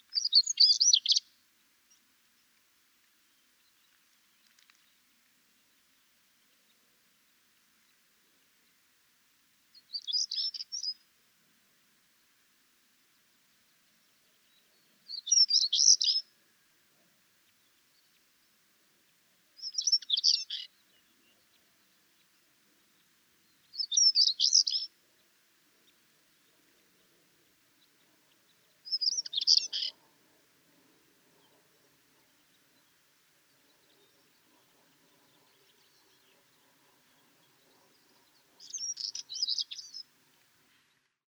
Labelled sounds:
European Stonechat (Saxicola rubicola)
- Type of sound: song